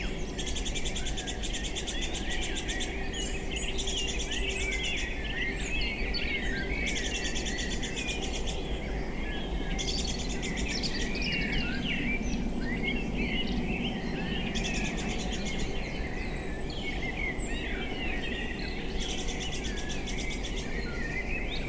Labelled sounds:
Great Spotted Woodpecker (Dendrocopos major)
- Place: Hoog Soeren, Apeldoorn, Gelderland, Netherlands
- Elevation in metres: 60
- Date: 2021-04-28 05:23